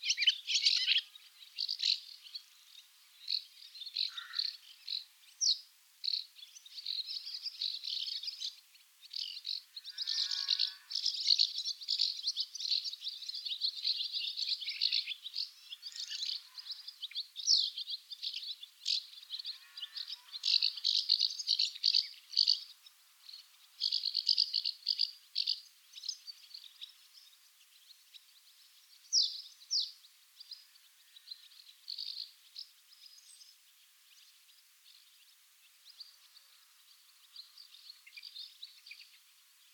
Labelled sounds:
Common House Martin (Delichon urbicum)
- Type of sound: song